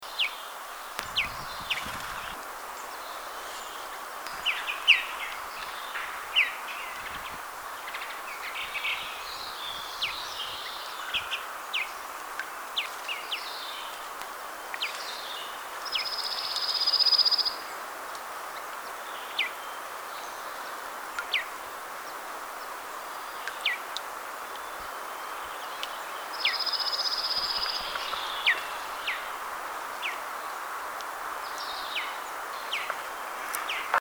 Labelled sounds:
Western Bluebird (Sialia mexicana)
- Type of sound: call
- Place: Green Valley Campground, San Bernardino County, California, United States
- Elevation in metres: 2200
- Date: 2015-05-09 12:30